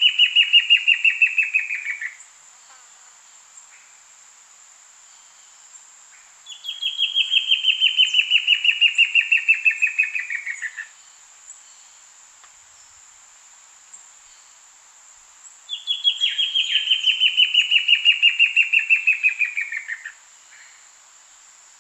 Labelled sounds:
Ash-breasted Antbird (Myrmoborus lugubris)
- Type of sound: song